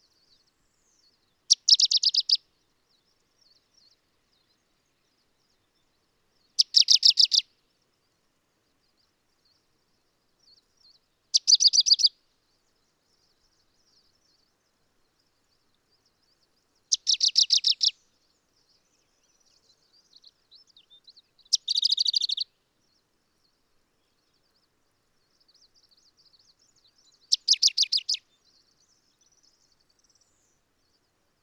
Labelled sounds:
Tickell's Leaf Warbler (Phylloscopus affinis)
- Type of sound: song